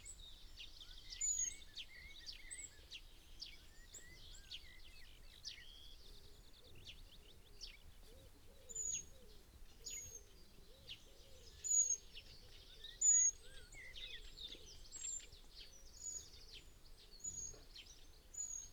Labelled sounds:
Eurasian Treecreeper (Certhia familiaris)
- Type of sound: call